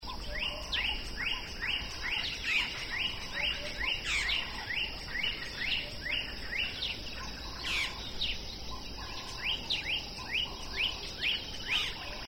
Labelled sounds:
Black-backed Puffback (Dryoscopus cubla)
- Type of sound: call
- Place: Mapungubwe National Park, South Africa
- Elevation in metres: 515
- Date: 2011-01-17 06:40